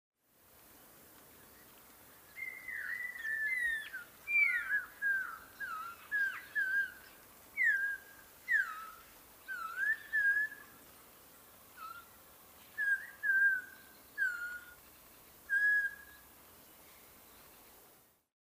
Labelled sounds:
Audubon's Oriole (Icterus graduacauda)
- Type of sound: song
- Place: Salineno, Starr Co., TX, United States
- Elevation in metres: 60
- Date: 2016-12-22 09:50
- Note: two singing at once